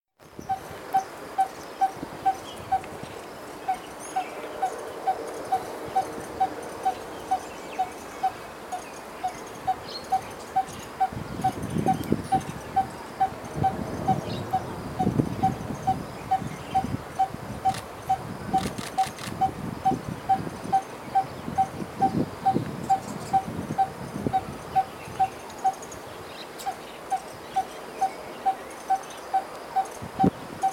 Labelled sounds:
Coppersmith Barbet (Psilopogon haemacephalus)
- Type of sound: call
- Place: Christian Cemetery Path 11, Singapore
- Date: 2018-04-13 12:55